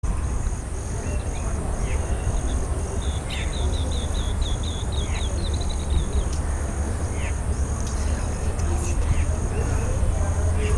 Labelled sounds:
Asian Green Bee-eater (Merops orientalis)
- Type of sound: flight call, song
- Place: Bardez (near Calangute), North Goa, Goa, India
- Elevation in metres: 10
- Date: 2014-11-15 16:30